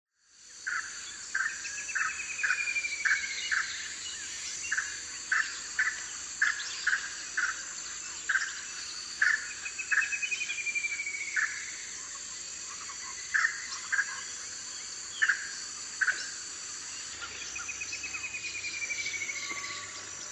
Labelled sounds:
Straight-billed Woodcreeper (Dendroplex picus)
- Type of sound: song
- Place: El Vaticano wetland, Caquetá, Colombia
- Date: 2021-11-18 07:00